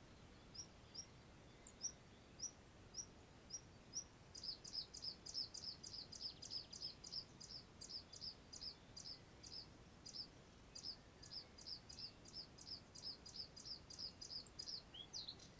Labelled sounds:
Bluethroat (Luscinia svecica)
- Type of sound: song